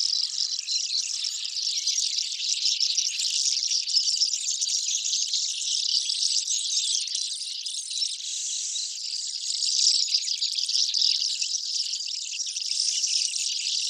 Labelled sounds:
Brewer's Sparrow (Spizella breweri)